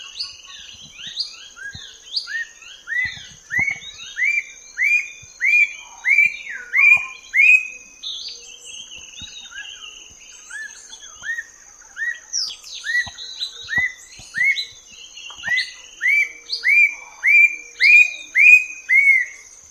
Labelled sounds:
White-eyed Attila (Attila bolivianus)
- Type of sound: song
- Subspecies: bolivianus
- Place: Pouso Alegre, Mato Grosso, Brazil
- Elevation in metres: 120
- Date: 2013-11-20 8:00